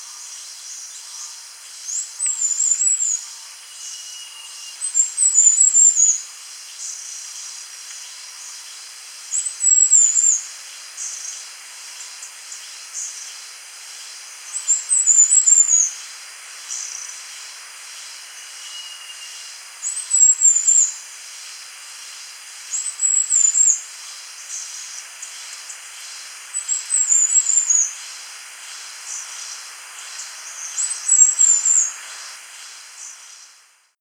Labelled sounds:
Chestnut-crowned Warbler (Phylloscopus castaniceps)
- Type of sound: song